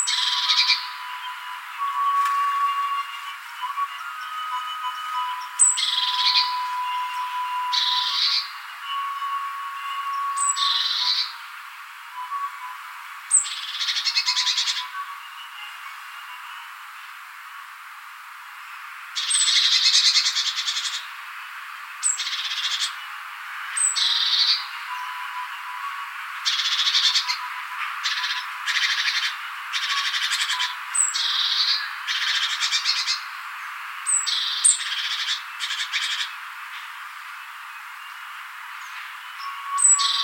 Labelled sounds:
Great Tit (Parus major)
- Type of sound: alarm call